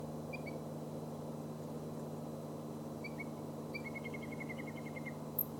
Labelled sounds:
Little Grebe (Tachybaptus ruficollis)
- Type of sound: flight call, nocturnal flight call
- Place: Coudray, Mayenne, Pays de la Loire, France
- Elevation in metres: 70
- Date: 2021-04-01 01:30